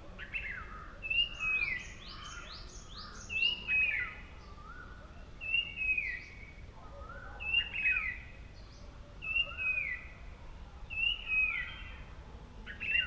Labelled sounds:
Puff-throated Babbler (Pellorneum ruficeps)
- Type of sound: call